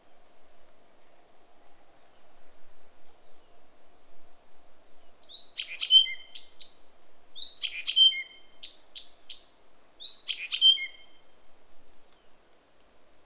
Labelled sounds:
Blyth's Reed Warbler (Acrocephalus dumetorum)